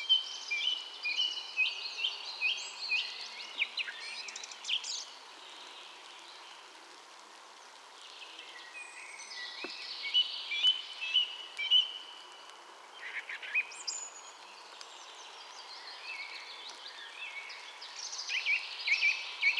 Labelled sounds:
Song Thrush (Turdus philomelos)
- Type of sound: song